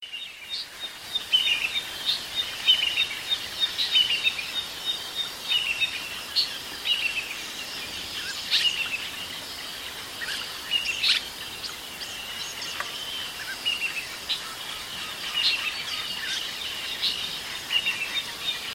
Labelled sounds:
Brown-hooded Kingfisher (Halcyon albiventris)
- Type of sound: call
- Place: Graaff-Reinet, Western District, Eastern Cape, South Africa
- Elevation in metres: 700
- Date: 2017-10-22 09:00